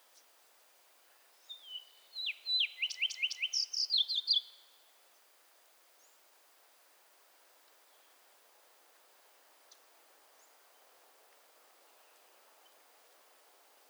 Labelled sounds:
Thick-billed Fox Sparrow (Passerella megarhyncha)
- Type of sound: song